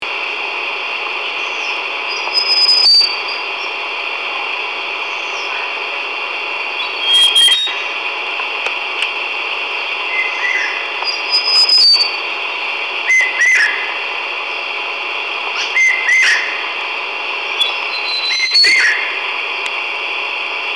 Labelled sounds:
Mountain Tailorbird (Phyllergates cucullatus)
- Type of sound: call
- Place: Putao Township (near Hpansak), Putao, Kachin, Myanmar
- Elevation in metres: 1300
- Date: 2011-01-27 11:00